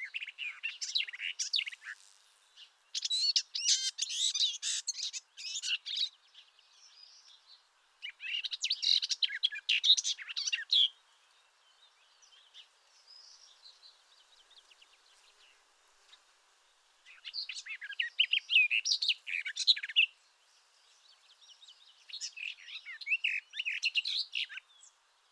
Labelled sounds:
Garden Warbler (Sylvia borin)
- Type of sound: song